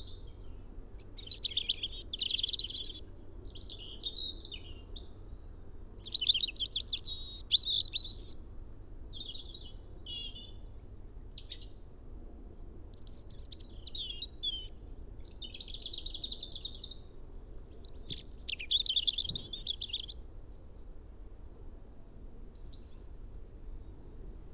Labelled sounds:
European Robin (Erithacus rubecula)
- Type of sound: song